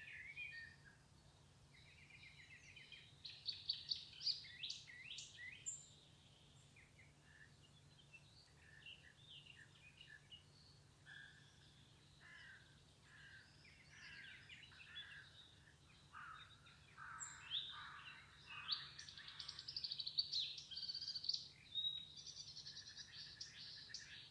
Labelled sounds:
Marsh Warbler (Acrocephalus palustris)
- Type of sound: song